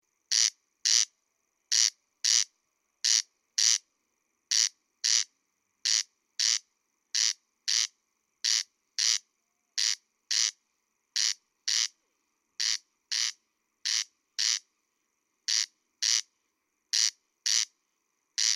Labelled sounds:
Corn Crake (Crex crex)
- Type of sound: song
- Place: Bialowieza, Poland
- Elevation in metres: 170
- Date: 2012-05-21 00:00